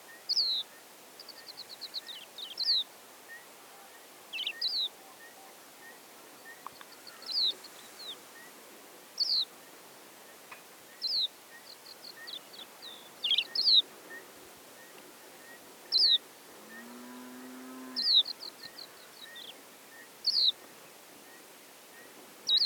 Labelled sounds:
Red-capped Lark (Calandrella cinerea)
- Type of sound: song